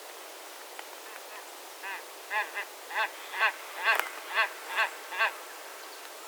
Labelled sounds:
Great Crested Grebe (Podiceps cristatus)
- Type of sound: call
- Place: Pierre-Percée, Meurthe-et-Moselle, Grand Est, France
- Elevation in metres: 500
- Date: 2017-02-11 10:00